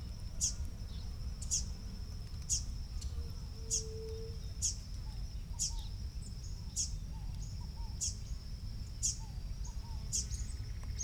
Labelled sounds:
Yellow-bellied Seedeater (Sporophila nigricollis)
- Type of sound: song